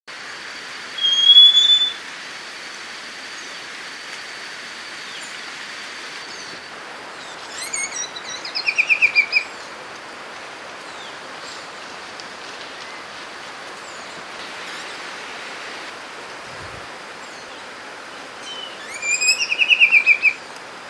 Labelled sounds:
Green-backed Becard (Pachyramphus viridis)
- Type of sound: song
- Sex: male
- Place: Nerópolis, Goiás-Fundação Paulo de Tarso, Brazil
- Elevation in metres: 850
- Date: 2018-05-29 9:51